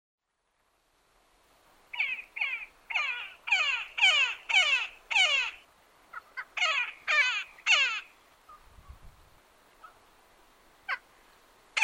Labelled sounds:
Magellanic Woodpecker (Campephilus magellanicus)
- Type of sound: call
- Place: Parque Nacional Lanin (San Martin de Los Andes), Neuquen, Argentina